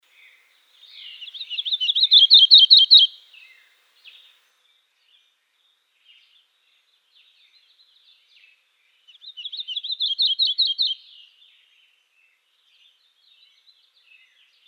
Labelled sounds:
Painted Whitestart (Myioborus pictus)
- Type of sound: song
- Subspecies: pictus
- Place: Cave Creek Canyon, Main Fork, Chiricahua Mountains, Cochise County, Arizona, United States
- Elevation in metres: 1500
- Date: 2015-06-19 05:11